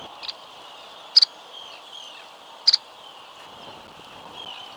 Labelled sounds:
Red-necked Phalarope (Phalaropus lobatus)
- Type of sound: call, flight call
- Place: Rif, Iceland
- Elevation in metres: 10
- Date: 2018-07-17 18:00